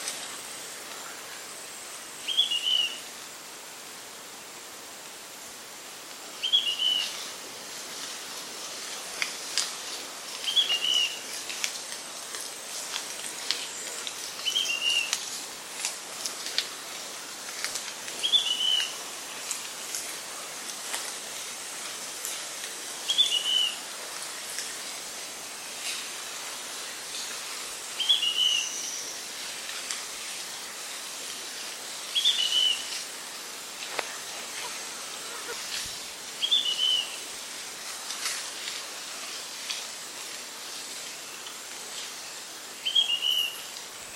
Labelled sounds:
Tiny Tyrant-Manakin (Tyranneutes virescens)
- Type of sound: song
- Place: Atta Rainforest Lodge, Guyana
- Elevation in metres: 110
- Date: 2019-10-04 10:00